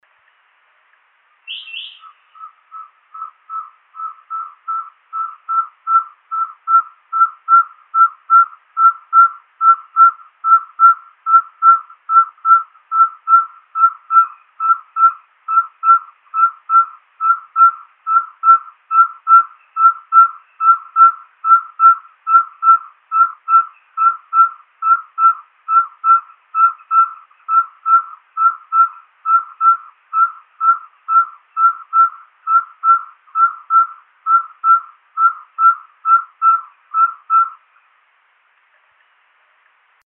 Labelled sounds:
Cloud-forest Pygmy Owl (Glaucidium nubicola)
- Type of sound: song
- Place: RNA Las Tangaras, Choco, Colombia
- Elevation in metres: 1700
- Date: 2013-03-25